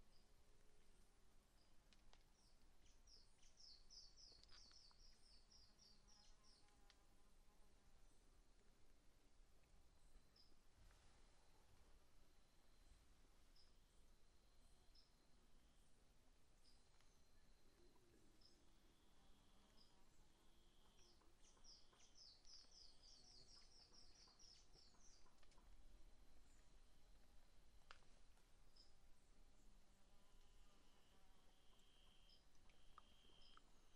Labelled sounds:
Chestnut-bellied Flowerpiercer (Diglossa gloriosissima)
- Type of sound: song